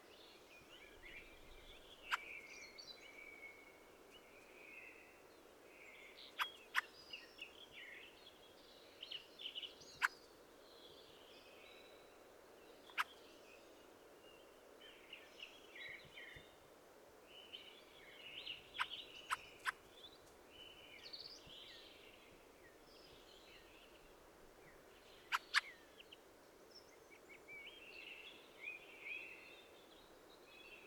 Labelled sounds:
Fieldfare (Turdus pilaris)
- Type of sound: alarm call, call
- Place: Sandvika, Lierne, Trøndelag, Norway
- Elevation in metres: 480
- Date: 2021-05-26 22:15
- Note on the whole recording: Perching in top of spruce, alarming at my presence